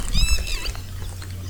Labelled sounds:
Red-wattled Lapwing (Vanellus indicus)
- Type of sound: alarm call, call
- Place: Nilambur, Malappuram, Kerala, India
- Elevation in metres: 30
- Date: 2015-12-09 08:45